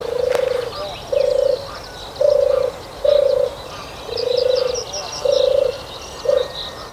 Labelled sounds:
European Turtle Dove (Streptopelia turtur)
- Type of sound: song
- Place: Gemeinde Illmitz (near Illmitz), Neusiedl am See, Burgenland, Austria
- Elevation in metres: 120
- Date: 2018-04-23 08:00